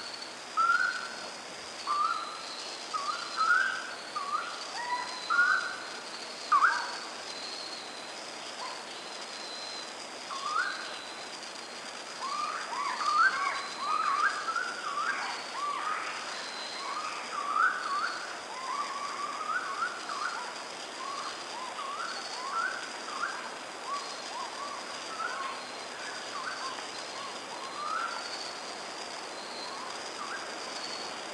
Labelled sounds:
Short-tailed Nighthawk (Lurocalis semitorquatus)